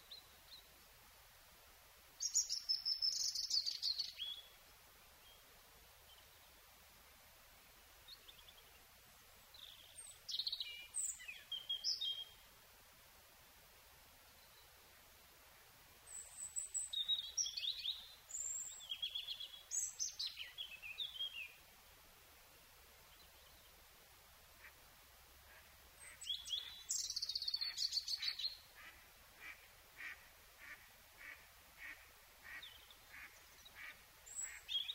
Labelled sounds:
European Robin (Erithacus rubecula)
- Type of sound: song